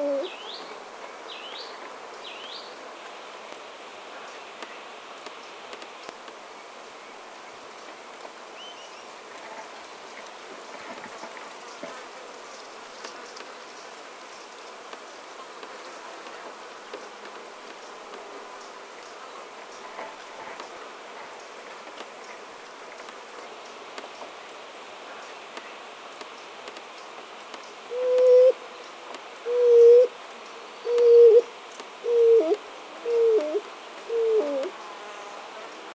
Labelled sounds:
Lesser Roadrunner (Geococcyx velox)
- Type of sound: song